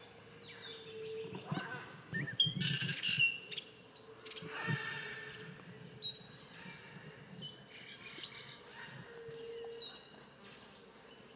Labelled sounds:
Military Macaw (Ara militaris)
- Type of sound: call